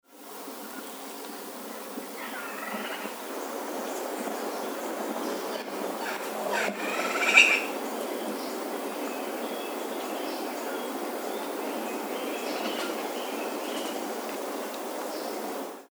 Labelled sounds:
Guayaquil Woodpecker (Campephilus gayaquilensis)
- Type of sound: call
- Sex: male
- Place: Reserva Las Tangaras, Mindo, Pichincha, Ecuador
- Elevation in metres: 1400
- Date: 2013-12-14 08:13
- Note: Two individuals vocalizing. Habitat: primary forest